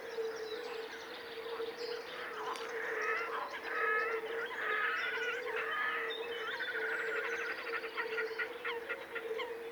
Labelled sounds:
Red-necked Grebe (Podiceps grisegena)
- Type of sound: call
- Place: Gmina Oświęcim (near Dwory II), Powiat oświęcimski, Małopolskie, Poland
- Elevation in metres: 220
- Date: 2022-06-05 18:00